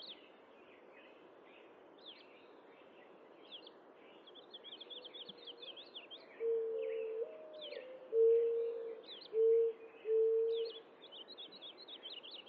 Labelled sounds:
Mourning Dove (Zenaida macroura)
- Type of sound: song